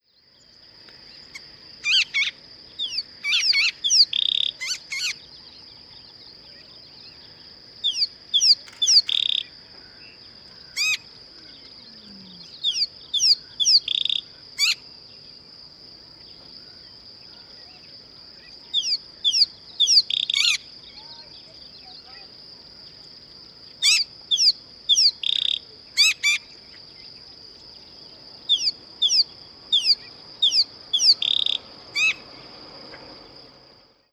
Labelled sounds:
Rattling Cisticola (Cisticola chiniana)
- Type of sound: call, song
- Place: Crocodile Bridge Camp, Kruger Park, South Africa
- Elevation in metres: 170
- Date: 2013-03-14 06:20